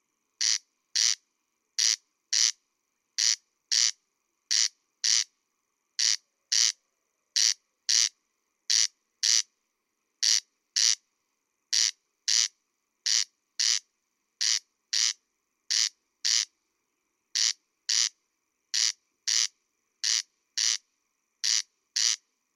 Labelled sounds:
Corn Crake (Crex crex)
- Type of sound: song